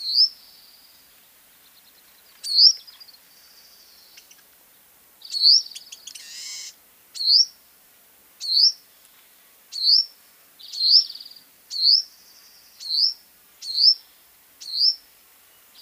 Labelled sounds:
Hutton's Vireo (Vireo huttoni)